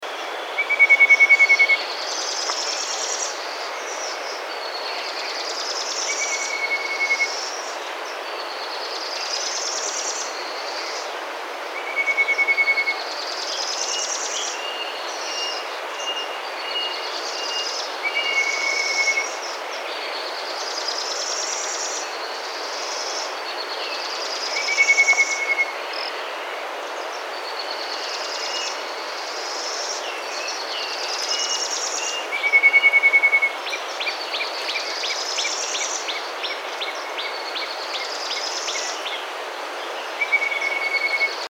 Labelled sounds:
Buff-chested Babbler (Cyanoderma ambiguum)
- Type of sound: song
- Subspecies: ambiguum
- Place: Mishmi Hills, nr Roing town, Arunachal Pradesh, India
- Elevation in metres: 600
- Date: 2013-04-13 07:10